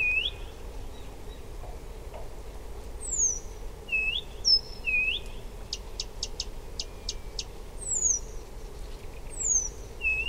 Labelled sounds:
Blyth's Reed Warbler (Acrocephalus dumetorum)